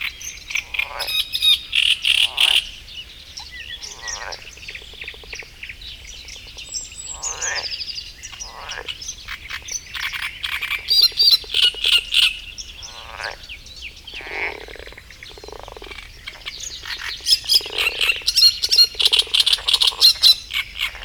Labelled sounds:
Marsh Frog (Pelophylax ridibundus)
- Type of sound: advertisement call